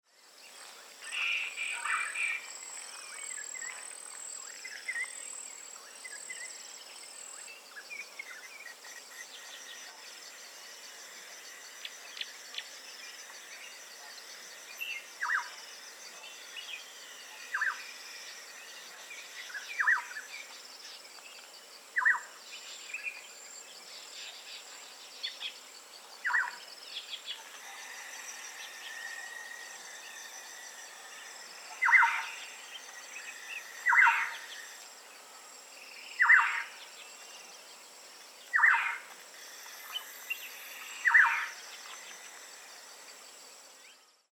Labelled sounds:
Black-headed Gonolek (Laniarius erythrogaster)
- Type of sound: call, song
- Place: Queen Elizabeth National Park, Kasese, Western Region, Uganda
- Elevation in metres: 950
- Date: 2015-03-02 17:17